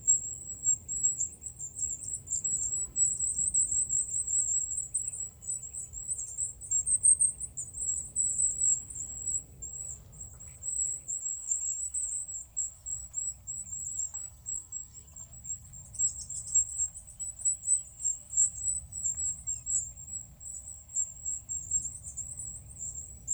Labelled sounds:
Goldcrest (Regulus regulus)